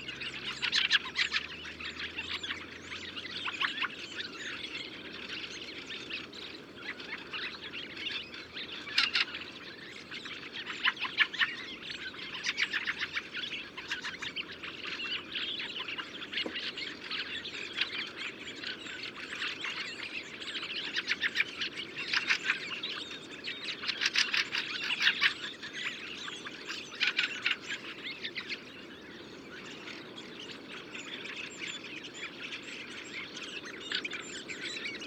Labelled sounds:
Fieldfare (Turdus pilaris)